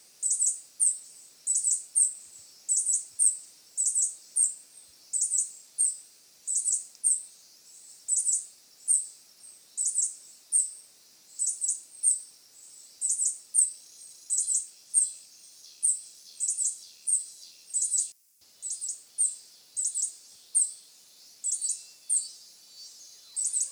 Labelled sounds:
Great-billed Hermit (Phaethornis malaris)
- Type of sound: song